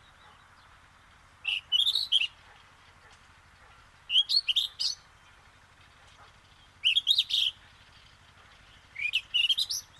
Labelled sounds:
Rufous-tailed Scrub Robin (Cercotrichas galactotes)
- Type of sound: song